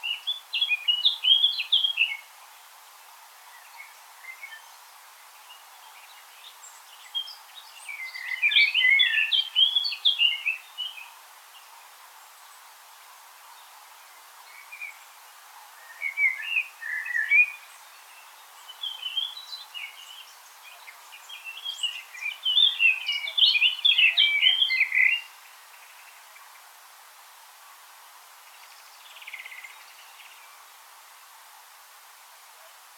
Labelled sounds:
Eurasian Blackcap (Sylvia atricapilla)
- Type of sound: song